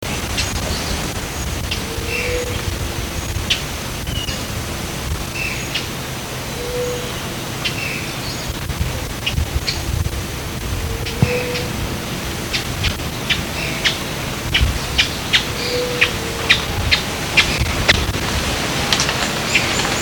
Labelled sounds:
Fasciated Wren (Campylorhynchus fasciatus)
- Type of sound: call
- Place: Cerro Blanco Reserva, Guayas, Ecuador
- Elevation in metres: 340
- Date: 1997-02-28 08:00